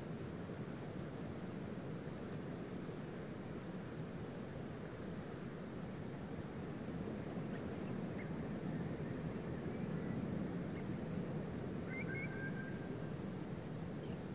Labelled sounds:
Redwing (Turdus iliacus)
- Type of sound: nocturnal flight call